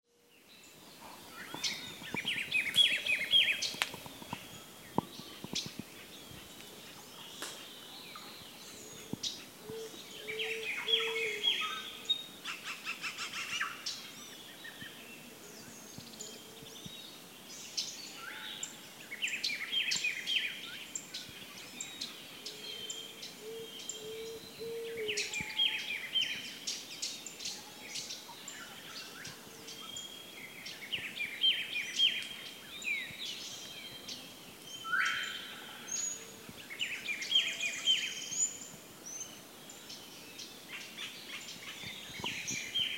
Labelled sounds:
Rufous-browed Peppershrike (Cyclarhis gujanensis)
- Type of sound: song
- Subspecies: virenticeps
- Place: Reserva Natural La Ceiba (Zapotillo - Loja) Cabeza de Toro, Ecuador
- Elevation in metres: 460
- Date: 2014-02-12 10:00